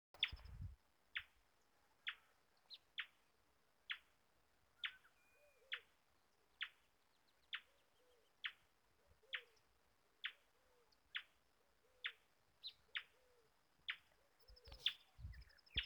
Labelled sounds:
Grey Wren-Warbler (Calamonastes simplex)
- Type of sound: call
- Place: tawi conservancy, amboseli, Kenya
- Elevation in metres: 1200
- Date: 2017-06-06 08:28
- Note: bird calling on a tree